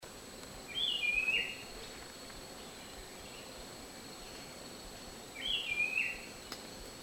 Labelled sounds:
White-breasted Wood Wren (Henicorhina leucosticta)
- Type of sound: song
- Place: Reserva de Vida Silvestre El Armado, Olancho, Honduras
- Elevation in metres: 1900
- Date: 2013-05-08 14:00